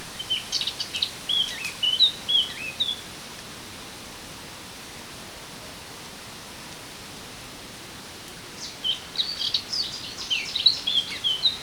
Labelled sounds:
Eurasian Blackcap (Sylvia atricapilla)
- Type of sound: song
- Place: Santa Maria, Tavira, Faro, Portugal
- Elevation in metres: 10
- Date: 2019-03-29 10:14
- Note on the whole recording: Gravador / Recorder - Zoom H1n - Microfones imbutidos - Built-in microphones Gravação feita em ribeiro ladeado por canaviais. / Recording made in a brook flanked by reeds